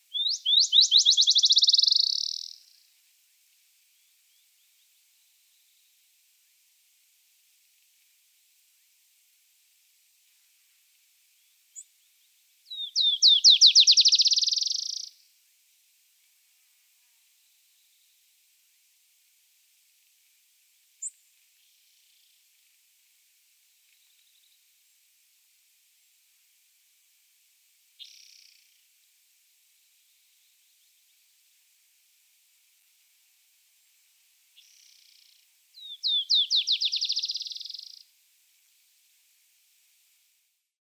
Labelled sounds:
Black-chinned Sparrow (Spizella atrogularis)
- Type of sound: song